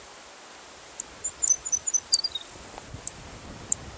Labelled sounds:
Baird's Sparrow (Centronyx bairdii)
- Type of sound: call, song
- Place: Soapstone Prairie Natural Area, Colorado, United States
- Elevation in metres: 1800
- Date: 2016-07-23 11:02
- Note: We were trying to confirm breeding in northern Colorado which we never did 100%. It was singing from near ground in wet high quality short grass prairie. Very windy day! Not sure of call notes. They could be either Baird's or Savannah